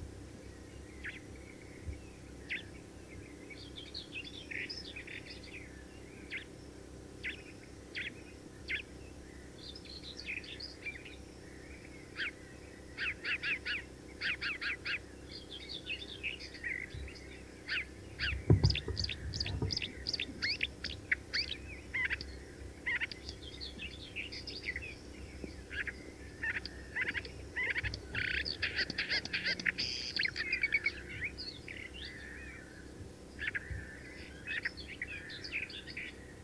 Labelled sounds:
Marsh Warbler (Acrocephalus palustris)
- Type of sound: song